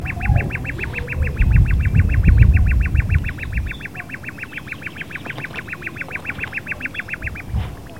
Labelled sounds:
Slender-tailed Nightjar (Caprimulgus clarus)
- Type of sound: song
- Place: kisongo, arusha, Tanzania
- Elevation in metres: 600
- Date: 2011-11-24 06:00
- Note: ZoomH4n Rode videomic